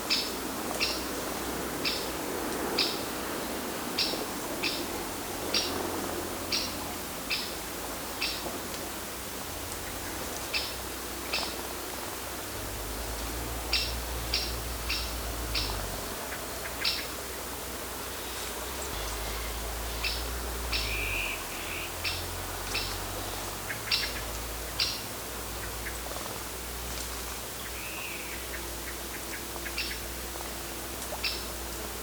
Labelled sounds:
Great Spotted Woodpecker (Dendrocopos major)
- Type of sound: call